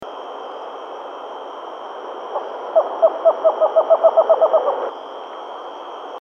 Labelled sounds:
Balsas Screech Owl (Megascops seductus)
- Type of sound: song
- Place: Microondas La Cumbre, Colima, Mexico
- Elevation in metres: 750
- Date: 2015-04-06 20:30